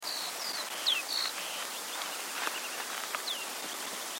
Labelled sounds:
Lapland Longspur (Calcarius lapponicus)
- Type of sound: flight call
- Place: Netherlands island Schiermonnikoog, Netherlands
- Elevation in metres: 1
- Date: 2012-03-15